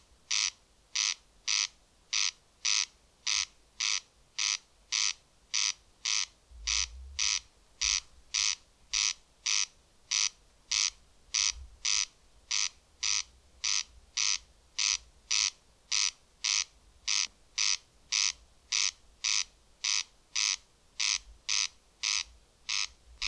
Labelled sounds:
Corn Crake (Crex crex)
- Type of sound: song